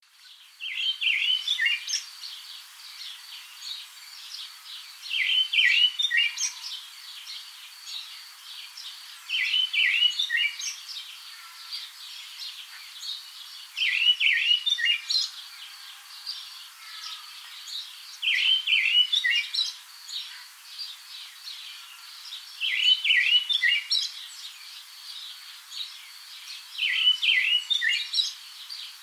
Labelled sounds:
Karoo Thrush (Turdus smithi)
- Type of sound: song
- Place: Camdeboo Conservancy near Graaff Reinet, Eastern Cape, South Africa
- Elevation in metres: 800
- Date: 2017-09-13 05:52
- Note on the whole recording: Calling early morning from Karoo farm garden